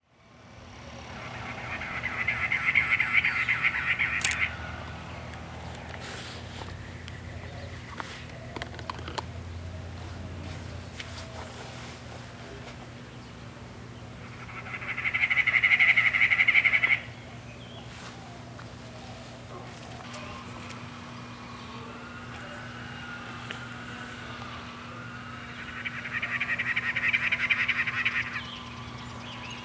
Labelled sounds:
Cactus Wren (Campylorhynchus brunneicapillus)
- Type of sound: call
- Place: Todos Santos, La Paz, Baja California Sur, Mexico
- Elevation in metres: 20
- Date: 2023-02-25 8:20